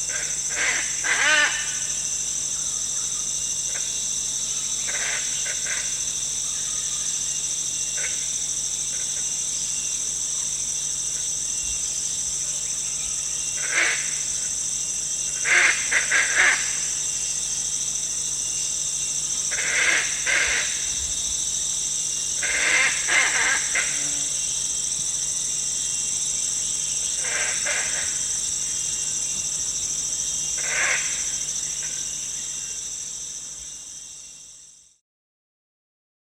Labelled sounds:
Black Hornbill (Anthracoceros malayanus)
- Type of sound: call